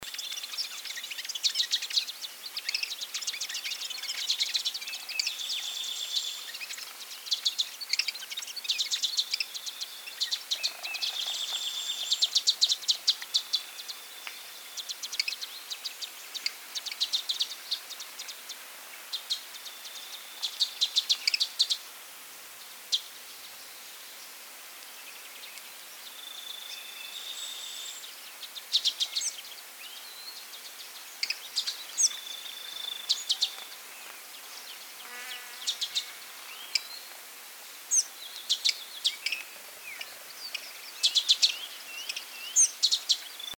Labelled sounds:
Moorland Chat (Pinarochroa sordida)
- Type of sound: call
- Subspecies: ernesti
- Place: Aberdare National Park Mutubio Gate, Nyeri County, Kenya
- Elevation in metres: 3200
- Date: 2018-11-28 09:59